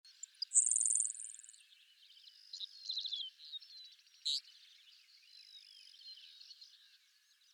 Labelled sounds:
Grasshopper Sparrow (Ammodramus savannarum)
- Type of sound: call
- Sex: male
- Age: adult
- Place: Tallgrass Prairie National Preserve, Chase County, Kansas, United States
- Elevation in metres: 380
- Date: 2023-05-24 07:22
- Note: not seen; one twitter call